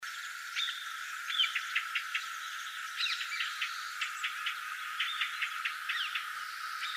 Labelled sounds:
Common Blackbird (Turdus merula)
- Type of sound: call
- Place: parque del alamillo, sevilla, andalucía, Spain
- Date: 2015-04-10
- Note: Urban park with natural vegetation and two lagoons. Un gran parque periurbano con mucha vegetación autóptona y dos lagunas